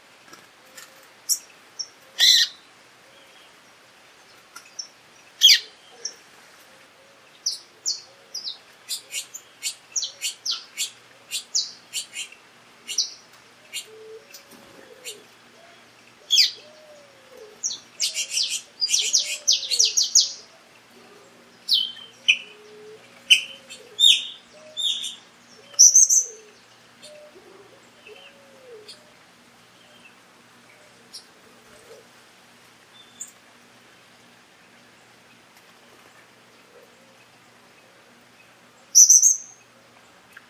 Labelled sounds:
Violaceous Euphonia (Euphonia violacea)
- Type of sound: song